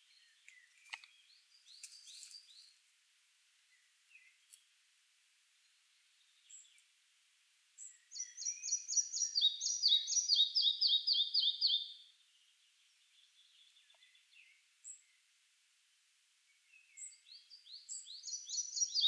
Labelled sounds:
Red-breasted Flycatcher (Ficedula parva)
- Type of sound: song